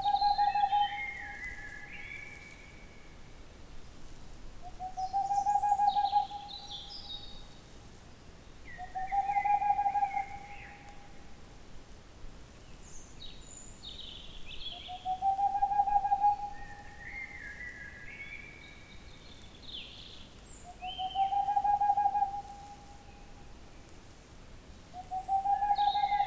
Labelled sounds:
Boreal Owl (Aegolius funereus)
- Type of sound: song